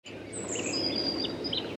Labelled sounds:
Eurasian Blue Tit (Cyanistes caeruleus)
- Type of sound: song
- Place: Locarno, Locarno, Ticino, Switzerland
- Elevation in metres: 200
- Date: 2017-06-03 09:00